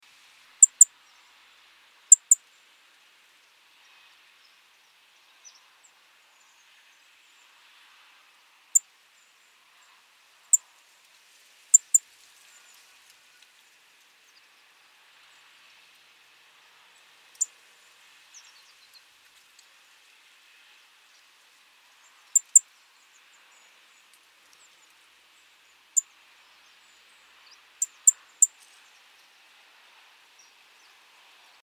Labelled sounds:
European Robin (Erithacus rubecula)
- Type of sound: call
- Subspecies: superbus
- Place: Barranco de Ruiz, Tenerife, Spain
- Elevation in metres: 150
- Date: 2016-08-04